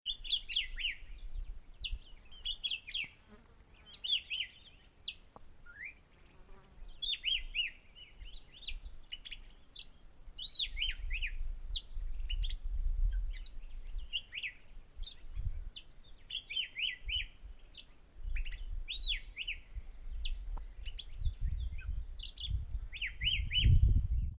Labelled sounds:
White-browed Scrub Robin (Cercotrichas leucophrys)
- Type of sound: song
- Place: Magadi road near Olongosai, Rift Valley, Kenya
- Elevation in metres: 1000
- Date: 2008-06-29 09:30